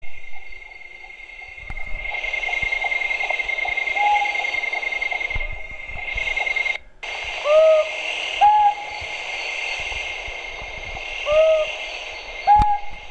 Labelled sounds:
Little Sumba Hawk-Owl (Ninox sumbaensis)
- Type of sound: call
- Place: Sumba - forest patch km 51, Indonesia
- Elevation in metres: 650
- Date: 2011-06-21 20:00